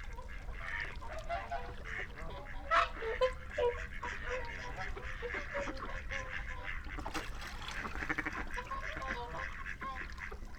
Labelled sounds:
Whooper Swan (Cygnus cygnus)